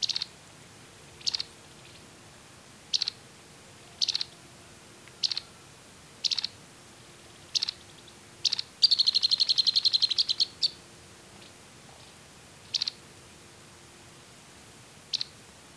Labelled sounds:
White-throated Tyrannulet (Mecocerculus leucophrys)
- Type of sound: dawn song